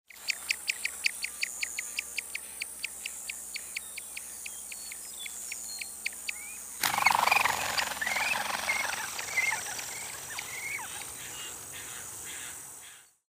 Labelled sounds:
Northern Bobwhite (Colinus virginianus)
- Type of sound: call, flight call
- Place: River Lakes Conservation Area near Viera, Brevard Co, Florida, United States
- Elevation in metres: 0
- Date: 2017-06-15 09:05
- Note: one or both of a male and female pair were calling in brush and then they took flight with at least one calling in flight